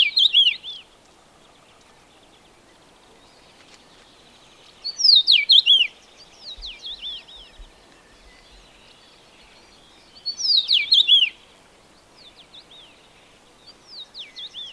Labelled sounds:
Common Rosefinch (Carpodacus erythrinus)
- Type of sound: song